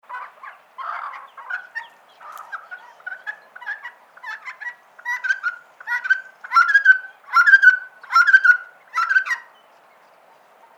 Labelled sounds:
Cape Spurfowl (Pternistis capensis)
- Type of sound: call, interactions, song
- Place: Langebaan Country Estate, Western Cape, South Africa
- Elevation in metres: 10
- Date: 2017-06-30 10:00
- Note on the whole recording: Crowing calls from a male spurfowl, and some song sequences. Recorded during an aggressive interaction between two birds, with much posturing and chasing. Coastal strandveld habitat